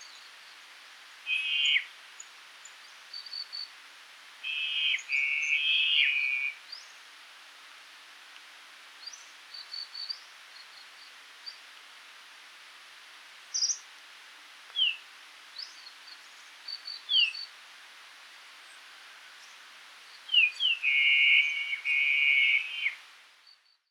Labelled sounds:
Black-collared Starling (Gracupica nigricollis)
- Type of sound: call